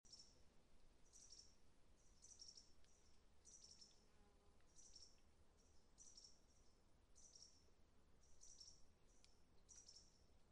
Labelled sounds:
Lesser Violetear (Colibri cyanotus)
- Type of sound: call, song
- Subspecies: crissalis
- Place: Corani Aqueduct Road, Cochabamba, Bolivia
- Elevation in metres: 2600
- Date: 2016-09-13 08:30
- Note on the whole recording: Same bird as in XC354382